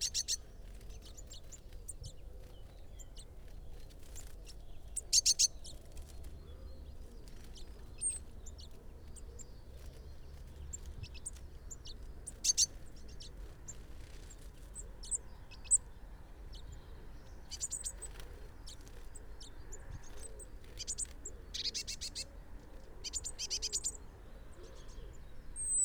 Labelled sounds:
Eurasian Blue Tit (Cyanistes caeruleus)